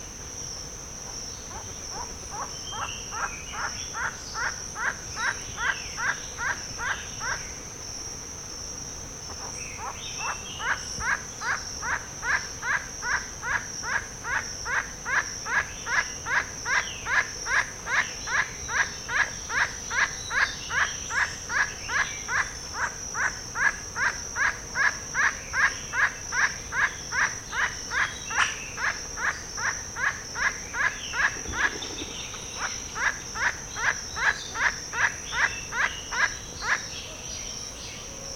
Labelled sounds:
Groove-billed Toucanet (Aulacorhynchus sulcatus)
- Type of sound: song
- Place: near La Minca below RNA El Dorado, Sierra de Santa Marta, Magdalena, Colombia
- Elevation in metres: 800
- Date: 2016-04-03 07:00